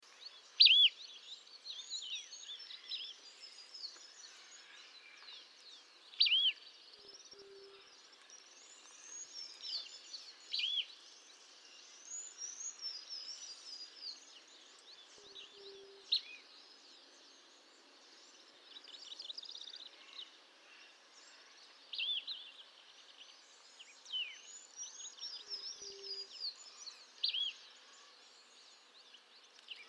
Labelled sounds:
Small-billed Elaenia (Elaenia parvirostris)
- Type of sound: call, song
- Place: Reserva Paraba Frente Roja (Armonia), Departamento de Cochabamba, Bolivia
- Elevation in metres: 1500
- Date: 2021-11-21 05:41